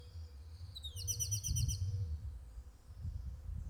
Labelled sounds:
Carib Grackle (Quiscalus lugubris)
- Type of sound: call
- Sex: male
- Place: Koolbaai, Sint Maarten, Netherlands
- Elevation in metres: 20
- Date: 2013-02-11 07:15
- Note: 1st CAGR recording- 27 seconds prior to XC215469 Call seemed to be originating from the same male but not sure. Others arrived unseen in flight into tree less than a minute later